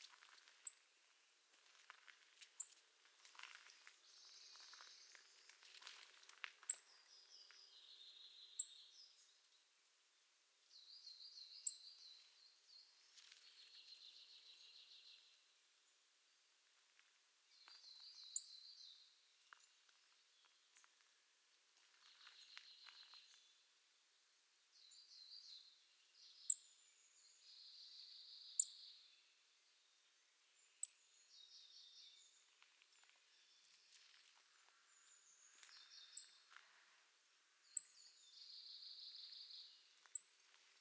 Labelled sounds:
Tristram's Bunting (Emberiza tristrami)
- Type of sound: call